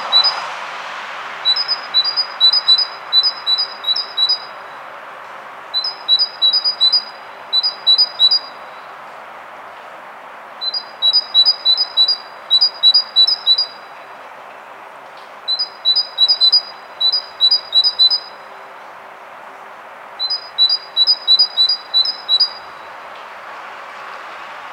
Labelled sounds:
Great Tit (Parus major)
- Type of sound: song